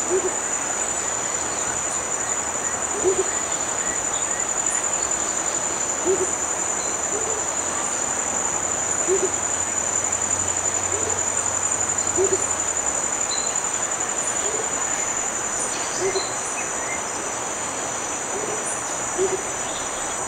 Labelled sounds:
Rufous Motmot (Baryphthengus martii)
- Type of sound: song